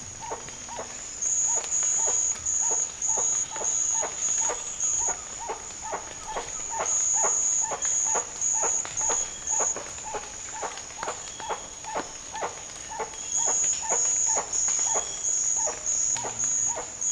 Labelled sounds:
Spix's Guan (Penelope jacquacu)
- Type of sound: call